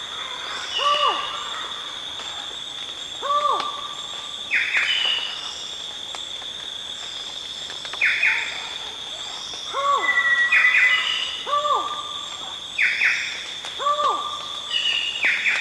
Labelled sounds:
Collared Forest Falcon (Micrastur semitorquatus)
- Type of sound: call